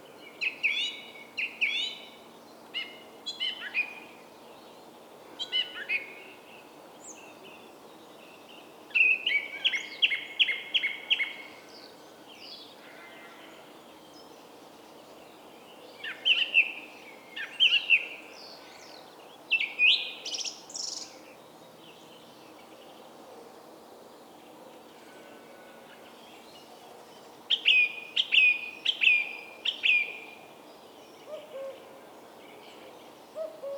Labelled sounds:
Song Thrush (Turdus philomelos)
- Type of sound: song